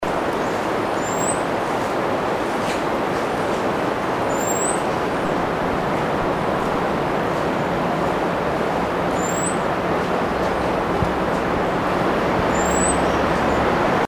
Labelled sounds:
Masked Fruiteater (Pipreola pulchra)
- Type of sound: contact call between 1 male and 2 juv
- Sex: male
- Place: Machu Picchu, Cuzco, Peru
- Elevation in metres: 2200
- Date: 2008-12-06 16:00